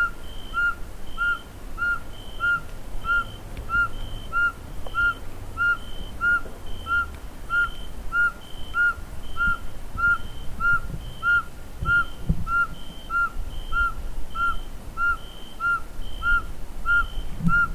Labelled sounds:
Yungas Pygmy Owl (Glaucidium bolivianum)
- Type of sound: song